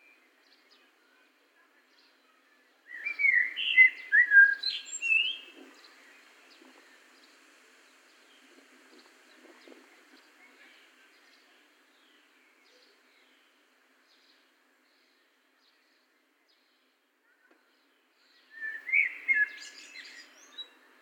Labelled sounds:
Common Blackbird (Turdus merula)